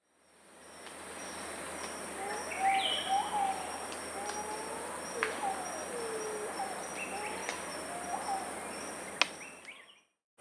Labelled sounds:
Thick-billed Green Pigeon (Treron curvirostra)
- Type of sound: song
- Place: Huai Kha Khaeng Wildlife Sanctuary, Amphoe Mae Poen, Chang Wat Nakhon Sawan, Thailand
- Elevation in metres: 220
- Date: 2014-12-08 17:00